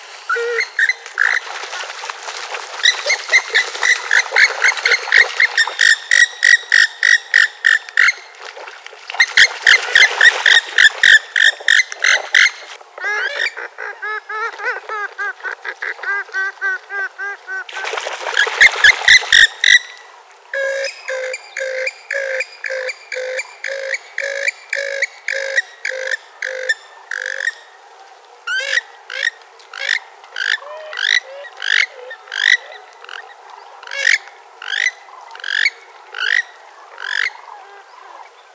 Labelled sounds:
Western Swamphen (Porphyrio porphyrio)
- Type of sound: alarm call, call
- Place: Vauvert, Gard, Occitanie, France
- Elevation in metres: 0
- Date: 2017-03-05 07:00